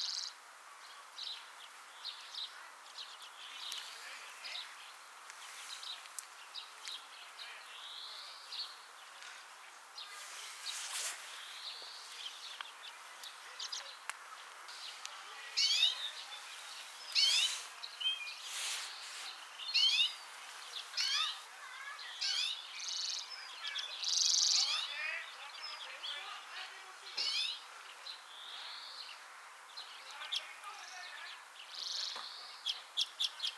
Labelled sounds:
Common Redpoll (Acanthis flammea)